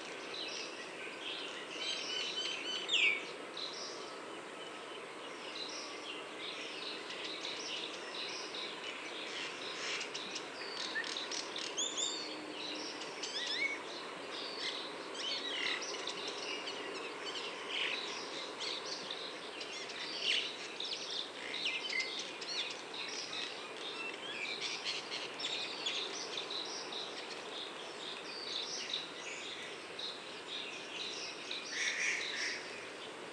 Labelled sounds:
Common Myna (Acridotheres tristis)
- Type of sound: call